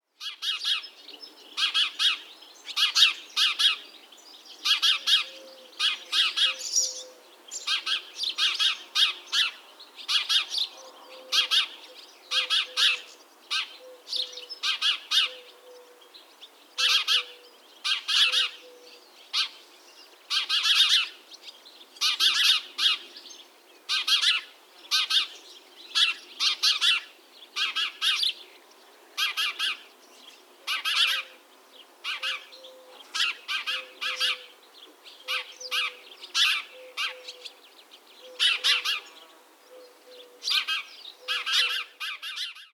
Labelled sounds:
House Sparrow (Passer domesticus)
- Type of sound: alarm call, call
- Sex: female, male
- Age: adult
- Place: Gmina Goniądz (near Wroceń), Powiat moniecki, Podlaskie, Poland
- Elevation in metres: 120
- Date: 2021-07-15 05:40